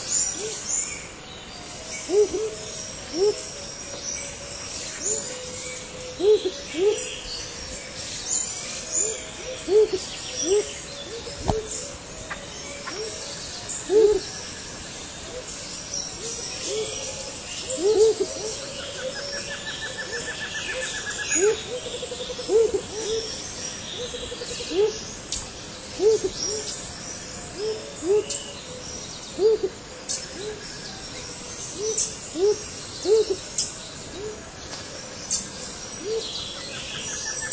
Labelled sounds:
Trinidad Motmot (Momotus bahamensis)
- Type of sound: call